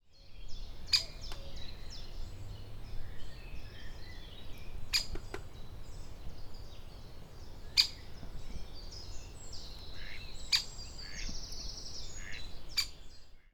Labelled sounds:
Great Spotted Woodpecker (Dendrocopos major)
- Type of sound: call
- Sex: female
- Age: adult
- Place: Region Hannover (near Wunstorf), Niedersachsen, Germany
- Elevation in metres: 40
- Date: 2021-05-24 07:18